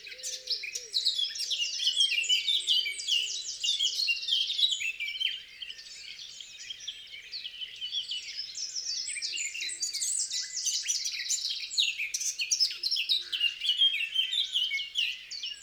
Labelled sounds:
Eurasian Blackcap (Sylvia atricapilla)
- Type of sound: song